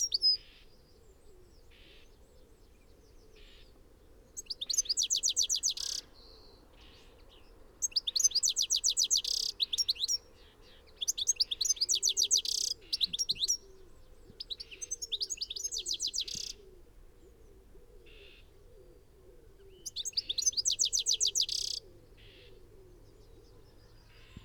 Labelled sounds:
European Goldfinch (Carduelis carduelis)